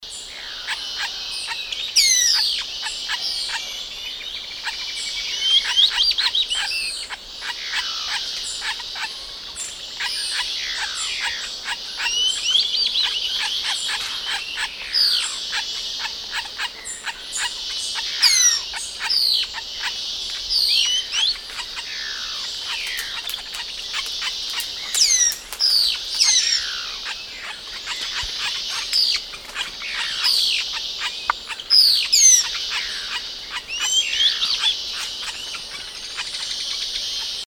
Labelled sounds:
Ruddy Woodcreeper (Dendrocincla homochroa)
- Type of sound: call, song
- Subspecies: ruficeps
- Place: Altos del Torreón, Altos de Cerro Azul, Panama
- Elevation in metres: 800
- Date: 2012-07-29 11:00
- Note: At a very busy army ant swarm. Two birds. One gives single whistles, the other "chatters" in the background. The whistles can be heard at 0:01, 0:18, 0.25, 0.26 and 0.32 (one second, 18 seconds, etc). The chatter can be heard at 0:23, 0:35, and elswhere. Tend to hunt low to very low on thin trunks and stems, raising crest continually. Often harrass Plain-brown Woodcreepers